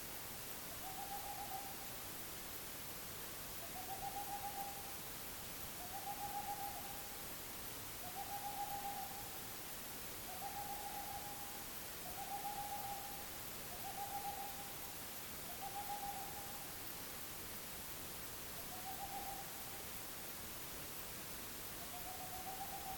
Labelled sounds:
Boreal Owl (Aegolius funereus)
- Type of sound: song